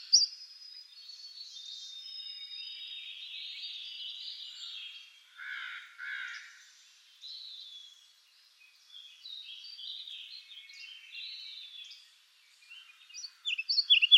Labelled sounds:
Ruby-crowned Kinglet (Corthylio calendula)
- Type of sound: song